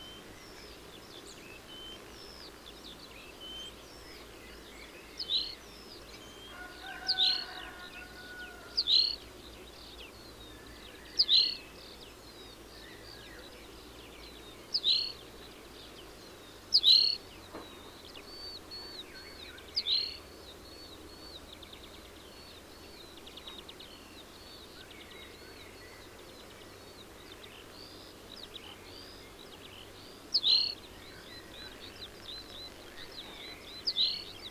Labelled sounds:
Tawny Pipit (Anthus campestris)